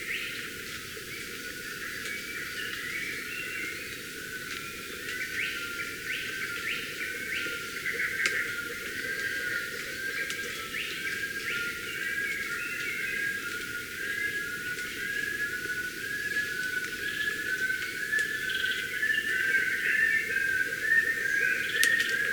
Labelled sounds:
Barred Long-tailed Cuckoo (Cercococcyx montanus)
- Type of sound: song